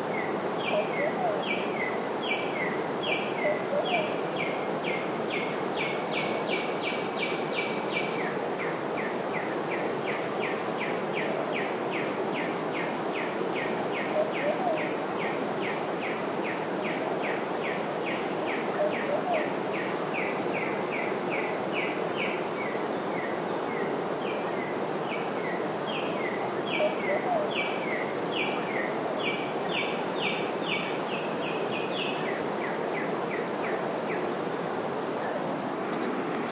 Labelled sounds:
Olive Tanager (Chlorothraupis frenata)
- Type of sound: song